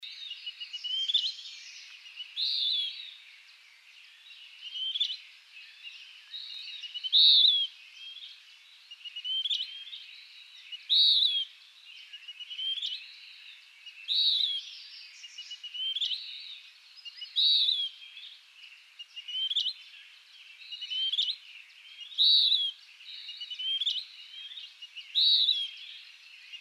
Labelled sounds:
Western Wood Pewee (Contopus sordidulus)
- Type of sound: dawn song
- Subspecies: veliei
- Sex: male
- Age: adult
- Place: Lower Penstemon CG, South Hills, Idaho, United States
- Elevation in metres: 2000
- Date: 2018-06-13 04:15
- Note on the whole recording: dawn song, another in the background; it or another bird was giving day song by 04:40 a.m. ( XC577489)